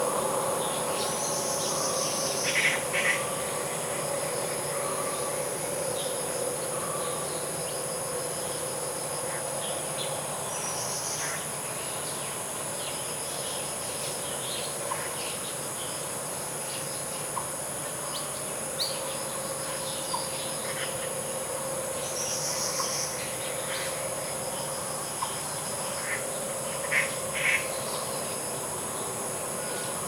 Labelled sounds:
Grey-cheeked Fulvetta (Alcippe morrisonia)
- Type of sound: call
- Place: Taiwan, Nantou County, Taiwan Province
- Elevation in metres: 260
- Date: 2018-08-14 08:39